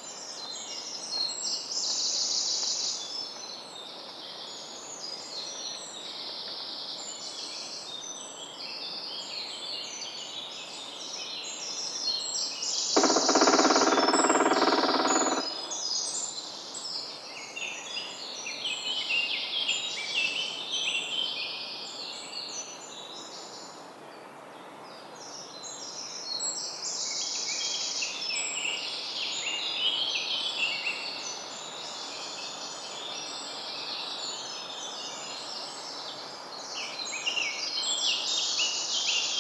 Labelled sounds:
Black Woodpecker (Dryocopus martius)
- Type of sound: drumming